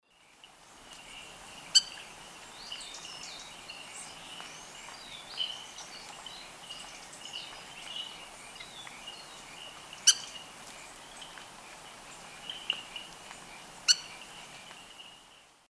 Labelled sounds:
Grass-green Tanager (Chlorornis riefferii)
- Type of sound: call
- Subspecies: riefferii
- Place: Esmeraldas: Cayapachupa, Cordillera de Toisán, Cotacachi-Cayapas Ecological Reserve, Ecuador
- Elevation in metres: 2950